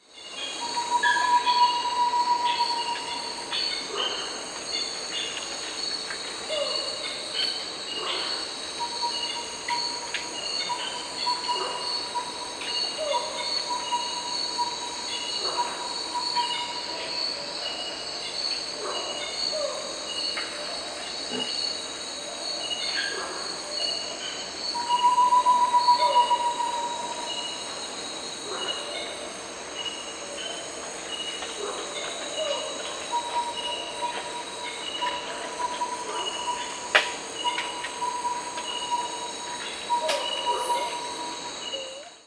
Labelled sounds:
Collared Owlet (Taenioptynx brodiei)
- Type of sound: call, song
- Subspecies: brodiei
- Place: near Haew Suwat Waterfall, Khao Yai National Park, Thailand
- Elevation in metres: 650
- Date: 2016-04-26 04:30